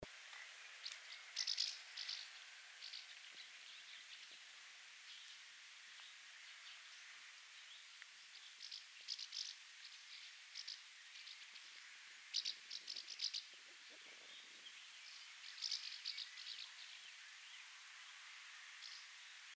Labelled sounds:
Common House Martin (Delichon urbicum)
- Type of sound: flight call
- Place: Fernelmont, Namur, Wallonie, Belgium
- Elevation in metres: 150
- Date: 2017-06-03 19:20
- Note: A group of ca. 10 birds in flight. Sound filtered (low pass and high pass filtering) and amplified